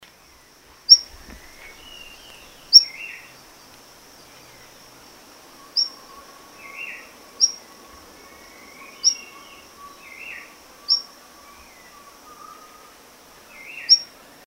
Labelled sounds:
Rufous-gorgeted Flycatcher (Ficedula strophiata)
- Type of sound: song
- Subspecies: strophiata
- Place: Narphung, Trashigang, Bhutan
- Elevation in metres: 2100
- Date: 2012-11-21 09:00